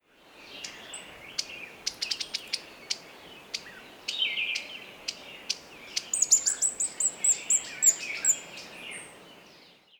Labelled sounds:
Mauritius Fody (Foudia rubra)
- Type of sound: call
- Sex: female
- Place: Alexandra Falls Car Park, Black River Gorges National Park, Savanne District, Mauritius
- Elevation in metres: 650
- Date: 2017-10-04 16:00
- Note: Same bird as XC469145